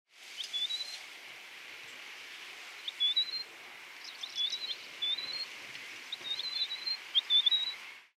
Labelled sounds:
Large-billed Lark (Galerida magnirostris)